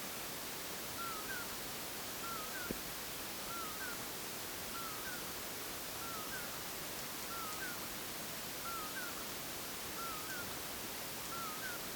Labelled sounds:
Common Poorwill (Phalaenoptilus nuttallii)
- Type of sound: song